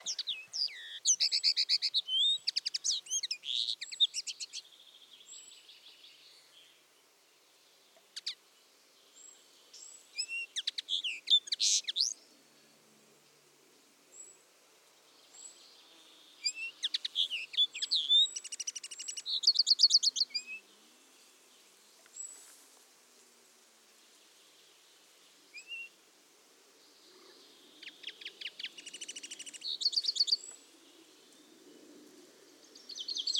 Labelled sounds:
Common Linnet (Linaria cannabina)
- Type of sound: song
- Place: Forêt Domaniale de Rambouillet (near Les Bréviaires), Yvelines, Île-de-France, France
- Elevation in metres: 170
- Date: 2020-07-06 21:30